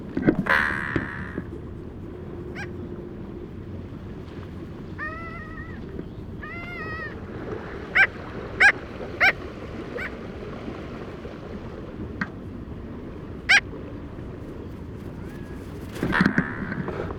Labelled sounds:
Bridled Tern (Onychoprion anaethetus)
- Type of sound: alarm call
- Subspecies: antarcticus
- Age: adult
- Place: Gayal, Duba, Tabuk Province, Saudi Arabia
- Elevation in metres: 10
- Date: 2021-08-22 13:00